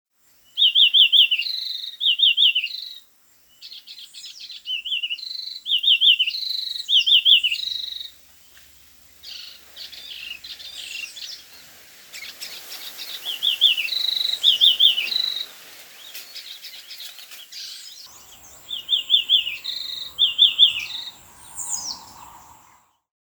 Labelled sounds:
Ashy-headed Greenlet (Hylophilus pectoralis)
- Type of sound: song
- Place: Nieuw Amsterdam, Commewijne, Suriname
- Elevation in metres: 10
- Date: 2019-08-12 11:50